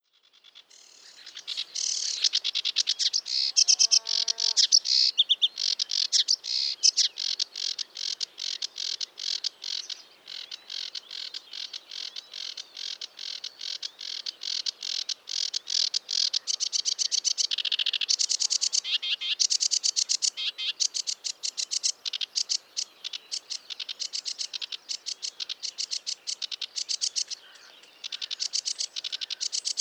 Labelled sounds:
Sedge Warbler (Acrocephalus schoenobaenus)
- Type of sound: song
- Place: Reola, Kambja Parish, Tartu maakond, Estonia
- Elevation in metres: 40
- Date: 2022-06-08 07:30